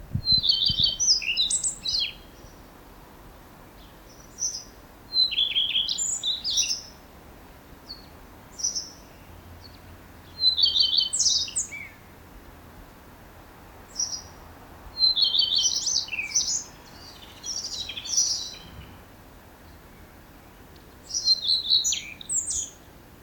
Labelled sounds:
Common Redstart (Phoenicurus phoenicurus)
- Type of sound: song
- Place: Târgu Mureș, Municipiul Târgu - Mureș, Județul Mureș, Romania
- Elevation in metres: 320
- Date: 2022-05-04 06:32